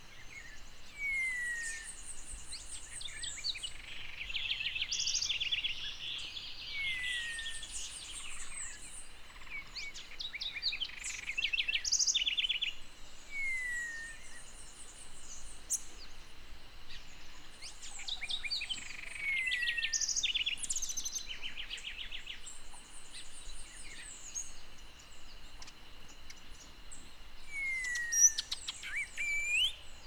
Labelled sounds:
Black-winged Saltator (Saltator atripennis)
- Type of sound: song
- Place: RNA Arrierito Antioqueño, Anorí, Antioquia, Colombia
- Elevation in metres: 1620
- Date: 2011-01-29 06:36